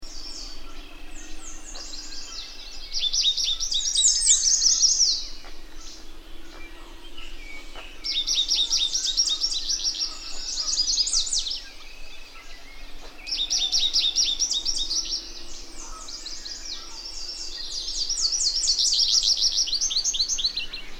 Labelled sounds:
American Goldfinch (Spinus tristis)
- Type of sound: song
- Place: 3 km south of Fishing Lake, SK, Canada
- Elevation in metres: 3
- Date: 2013-05-28 07:31